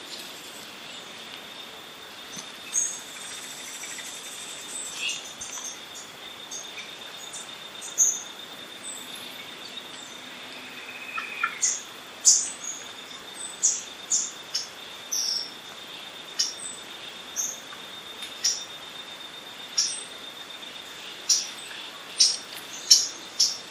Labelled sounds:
Golden-crowned Warbler (Basileuterus culicivorus)
- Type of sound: alarm call
- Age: adult
- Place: Silvânia, Goiás, Floresta Nacional de Silvânia., Brazil
- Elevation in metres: 950
- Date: 2022-03-11 6:08